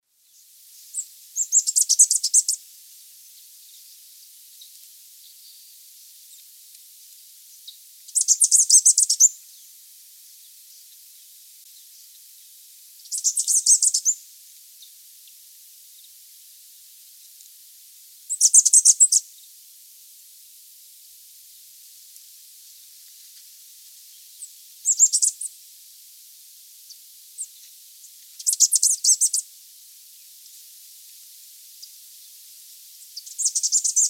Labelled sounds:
Tamarugo Conebill (Conirostrum tamarugense)
- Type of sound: song
- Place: Valle de Chaca, XV Region, Chile
- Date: 2002-11-02